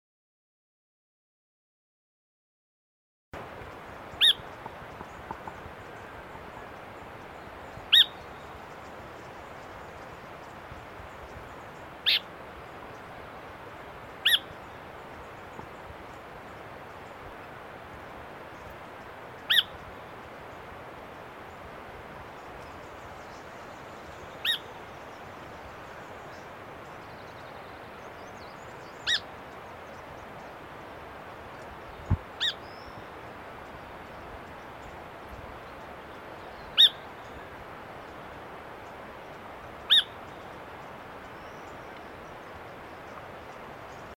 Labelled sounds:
Unicolored Tapaculo (Scytalopus unicolor)
- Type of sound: call